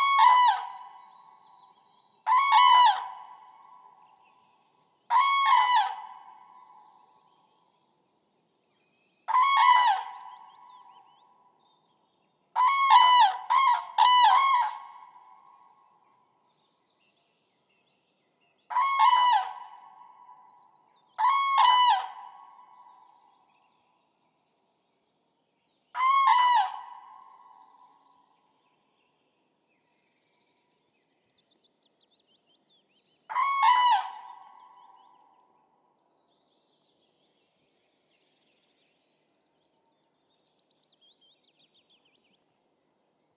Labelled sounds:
Common Crane (Grus grus)
- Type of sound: call